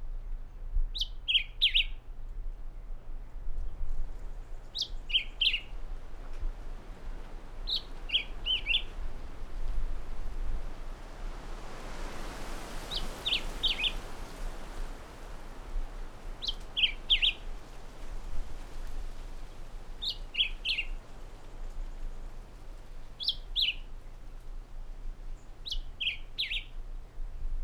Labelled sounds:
Black-whiskered Vireo (Vireo altiloquus)
- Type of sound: song
- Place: Andros, Bahamas
- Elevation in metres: 10
- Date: 2010-04-24 09:30